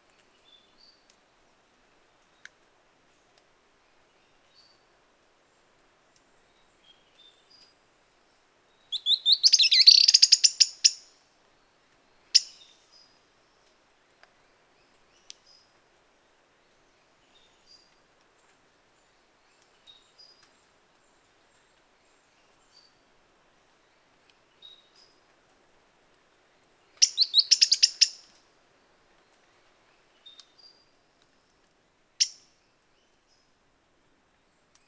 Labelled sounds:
Grey-throated Leaftosser (Sclerurus albigularis)
- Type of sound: call